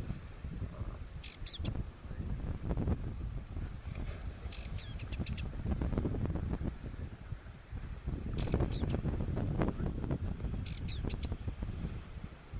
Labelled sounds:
Sardinian Warbler (Curruca melanocephala)
- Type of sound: call